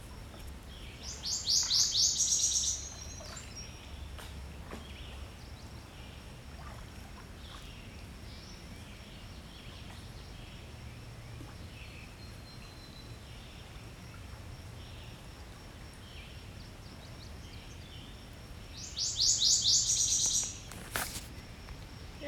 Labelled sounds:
Prothonotary Warbler (Protonotaria citrea)
- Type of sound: aberrant, song
- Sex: male
- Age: adult
- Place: Sharon Township (near Manchester), Washtenaw County, Michigan, United States
- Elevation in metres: 280
- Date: 2021-05-30 11:15
- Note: No modification or filtering. Recorded from a kayak. Male bird (very bright plumage, also females not expected to sing) was calling frequently from low branches over river. Same bird moved downstream with us, and was observed investigating a possible nesting cavity in a dead snag overhanging the river. No female was observed. I am posting this because the two-tempo song seems unusual for a PROW, consisting of five typical upslurs, followed by five rapid, essentially trilled upslurs. Bird was observed singing for over 10 minutes and all of his songs sounded like this